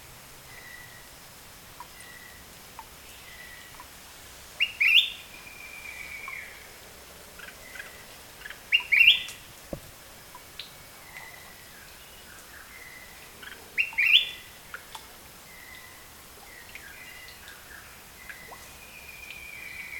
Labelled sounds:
Black-crested Bulbul (Rubigula flaviventris)
- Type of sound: call